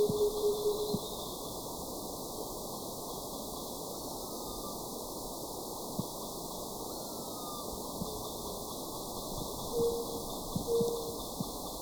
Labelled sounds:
Tambourine Dove (Turtur tympanistria)
- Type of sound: call